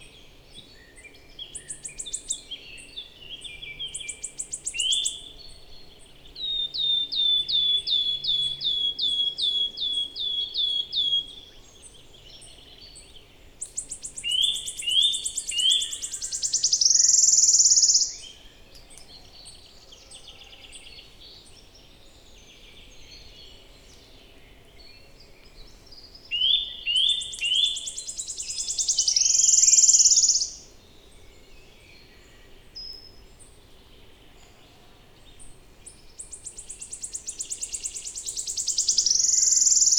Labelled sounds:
Wood Warbler (Phylloscopus sibilatrix)
- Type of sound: song